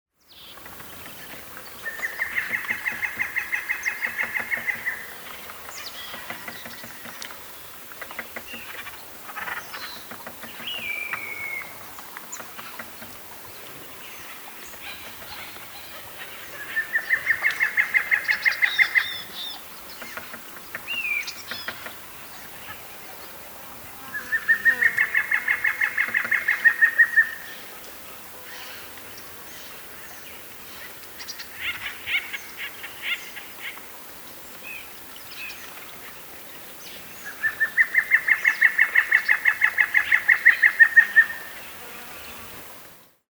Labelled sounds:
Mountain Quail (Oreortyx pictus)
- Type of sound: call
- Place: Mount Laguna, Agua Dulce Creek, San Diego County, California, United States
- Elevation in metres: 1700
- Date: 2020-08-28 08:45